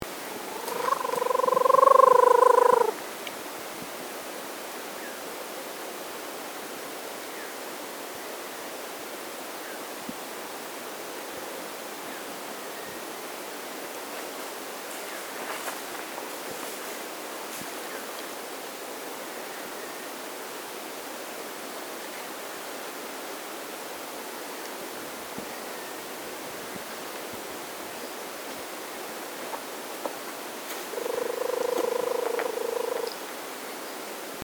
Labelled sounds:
West Peruvian Screech Owl (Megascops roboratus)
- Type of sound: song
- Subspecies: pacificus
- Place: Jorupe reserve, east of Macará, Loja, Ecuador
- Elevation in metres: 600
- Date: 2008-01-19 05:30